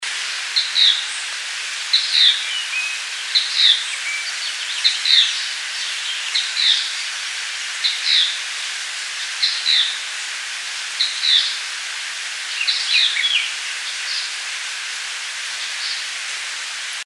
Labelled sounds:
White-browed Tapaculo (Scytalopus superciliaris)
- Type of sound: song
- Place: Rio Sosa Valley, Tucuman, Argentina
- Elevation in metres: 2300
- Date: 2006-12-15 10:56
- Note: Near a small stream